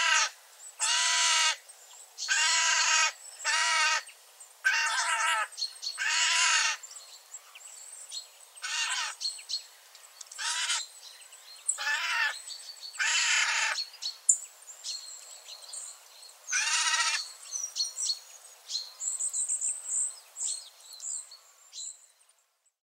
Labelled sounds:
Eurasian Jay (Garrulus glandarius)
- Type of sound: call